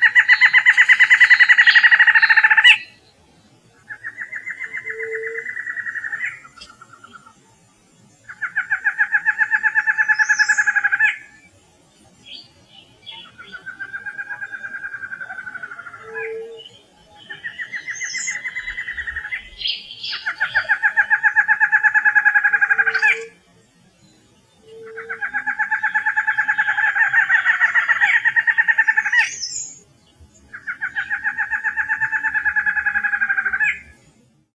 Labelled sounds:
Barred Antshrike (Thamnophilus doliatus)
- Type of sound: song